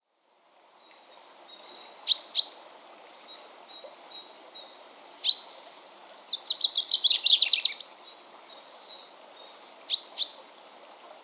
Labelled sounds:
Common Chaffinch (Fringilla coelebs)
- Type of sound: call, subsong
- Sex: male
- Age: adult
- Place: Insuas de Chaián, Trazo, A Coruña, Galicia, Spain
- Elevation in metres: 200
- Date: 2023-10-07 10:30
- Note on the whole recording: Calls and song variations, probably subsong